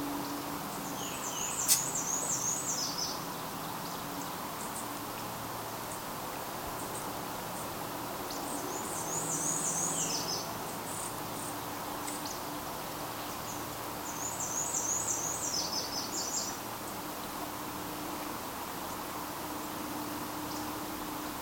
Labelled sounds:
Black-and-white Warbler (Mniotilta varia)
- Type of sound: song